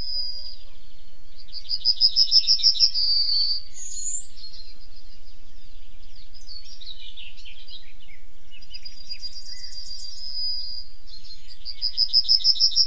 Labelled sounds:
Yellowhammer (Emberiza citrinella)
- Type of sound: song